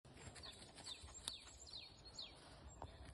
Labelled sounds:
Great Tit (Parus major)
- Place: Forest, Poland
- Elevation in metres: 0
- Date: 2022-03-22 16:00
- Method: in the hand
- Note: It was in the forest, near pond